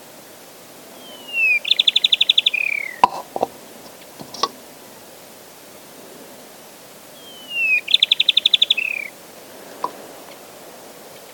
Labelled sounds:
African Rock Pipit (Anthus crenatus)
- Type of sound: song